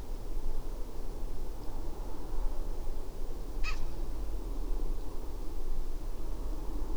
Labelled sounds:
Short-eared Owl (Asio flammeus)
- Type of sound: call, flight call
- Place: Coddstown, Wexford, County Wexford, Ireland
- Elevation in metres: 0
- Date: 2023-03-04 20:00
- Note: One typical call. Nocturnal